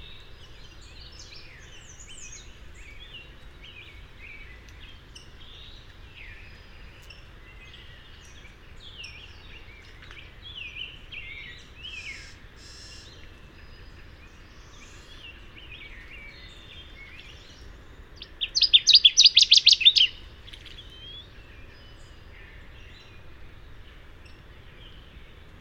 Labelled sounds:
Northern Waterthrush (Parkesia noveboracensis)
- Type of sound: song
- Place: Elsen's Hill, DuPage County, Illinois, United States
- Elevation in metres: 240
- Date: 2020-05-16 07:06
- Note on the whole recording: Very quiet "complex song" at the beginning, with the louder, regular song beginning at 0:30